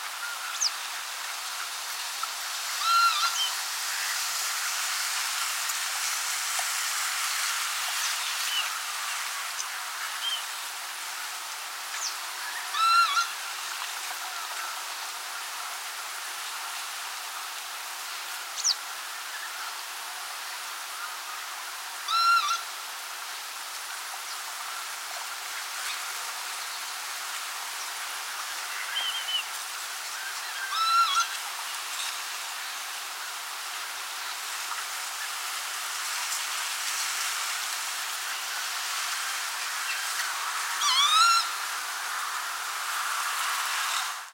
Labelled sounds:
Northern Lapwing (Vanellus vanellus)
- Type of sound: call